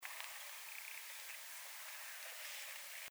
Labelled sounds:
Andean Negrito (Lessonia oreas)
- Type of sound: song
- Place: Lagunas de Huacarpay, Cusco, Peru
- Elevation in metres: 3100
- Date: 2010-10-09 16:30